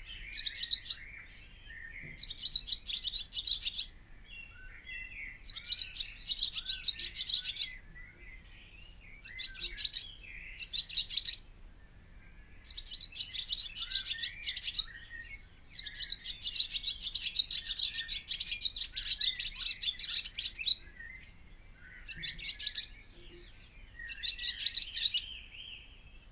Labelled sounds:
Barn Swallow (Hirundo rustica)
- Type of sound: song